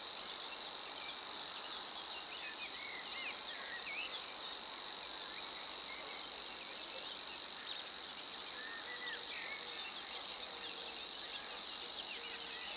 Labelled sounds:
Savi's Warbler (Locustella luscinioides)